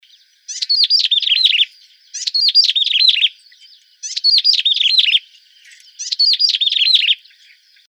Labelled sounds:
Yellow-bellied Prinia (Prinia flaviventris)
- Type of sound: song
- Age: adult
- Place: Dongguan Shi, Guangdong Sheng, China
- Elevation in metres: 10
- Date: 2020-03-22 09:00